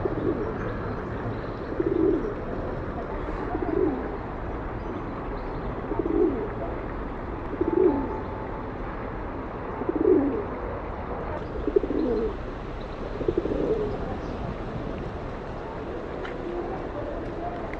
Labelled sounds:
Rock Dove (Columba livia)
- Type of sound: call
- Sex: male
- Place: Jardim da Praça do Município, Braga, Portugal
- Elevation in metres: 180
- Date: 2017-11-29 11:29